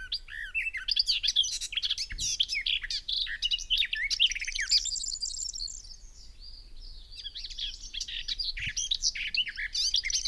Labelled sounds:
Garden Warbler (Sylvia borin)
- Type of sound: song